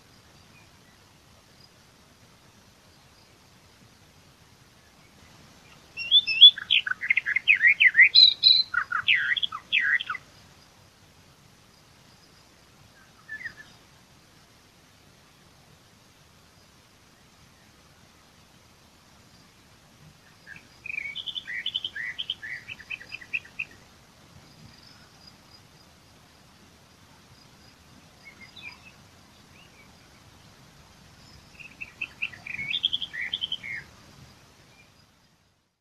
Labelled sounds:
Eastern Orphean Warbler (Curruca crassirostris)
- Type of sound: song